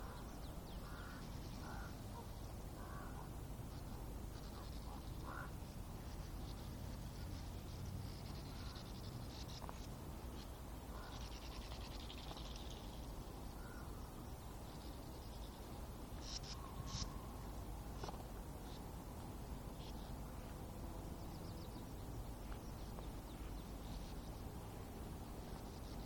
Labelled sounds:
Sand Martin (Riparia riparia)
- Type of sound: song
- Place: Region Hannover (near Burgwedel), Niedersachsen, Germany
- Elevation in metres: 60
- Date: 2021-05-18 13:30
- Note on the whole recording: Tascam DR-05X - recording not modified. Recorded at gravel mining site